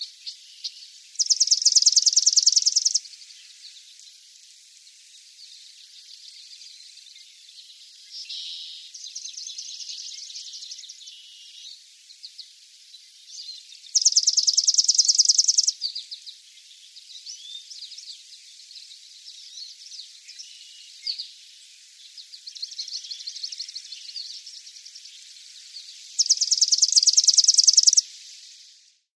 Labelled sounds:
Swamp Sparrow (Melospiza georgiana)
- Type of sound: song
- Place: Old Cut, Long Point, Norfolk County, Ontario, Canada
- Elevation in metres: 170